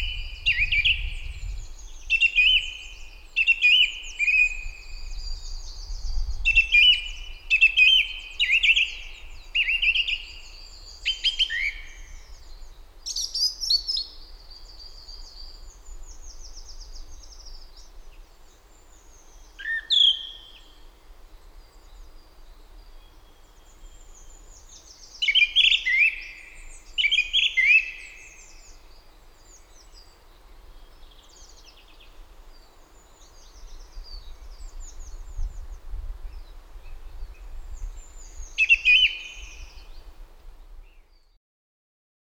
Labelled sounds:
Song Thrush (Turdus philomelos)
- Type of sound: song